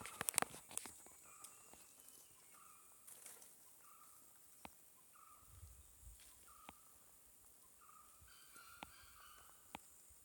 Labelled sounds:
Grey Junglefowl (Gallus sonneratii)
- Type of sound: call